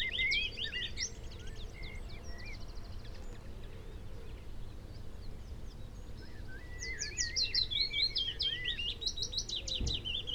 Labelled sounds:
Willow Warbler (Phylloscopus trochilus)
- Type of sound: song